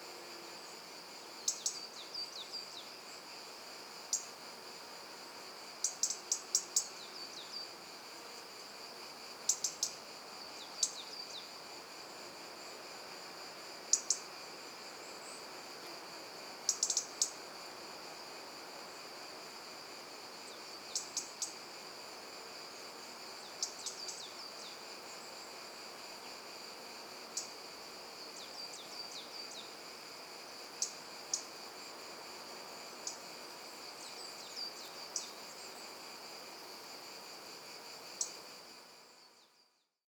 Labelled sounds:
European Robin (Erithacus rubecula)
- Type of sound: call